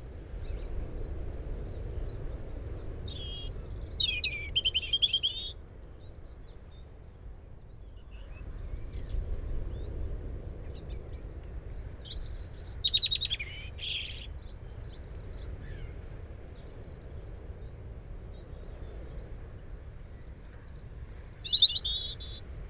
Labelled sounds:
European Robin (Erithacus rubecula)
- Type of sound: song